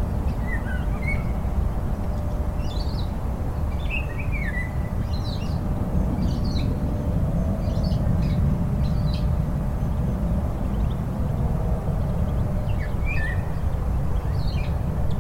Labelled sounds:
Eurasian Golden Oriole (Oriolus oriolus)
- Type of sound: song